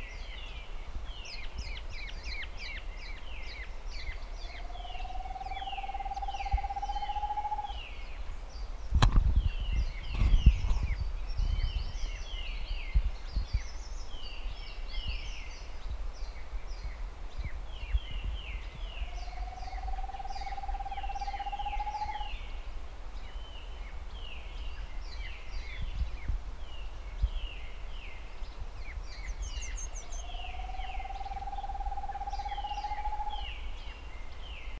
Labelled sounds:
Undulated Antpitta (Grallaria squamigera)
- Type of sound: song